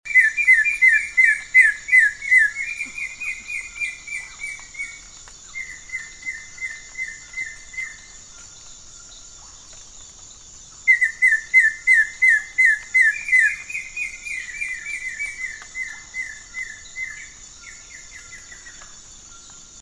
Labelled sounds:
Goeldi's Antbird (Percnostola goeldii)
- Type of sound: duet, song
- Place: Pantiacolla Lodge, Manu, Madre de Dios, Peru
- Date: 2011-11-14 05:30
- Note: Two males singing to each other in bamboo at start of Capybara trail, with at least one female present as well